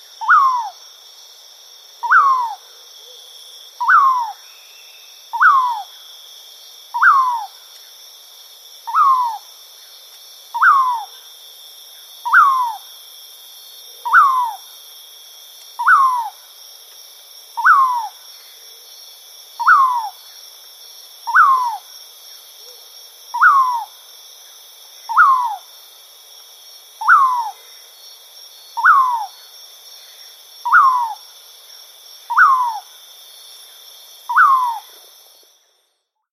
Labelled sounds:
Pauraque (Nyctidromus albicollis)
- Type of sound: song